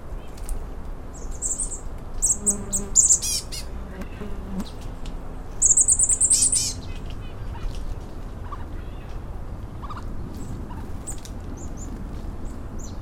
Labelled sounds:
Chestnut-backed Chickadee (Poecile rufescens)
- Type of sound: call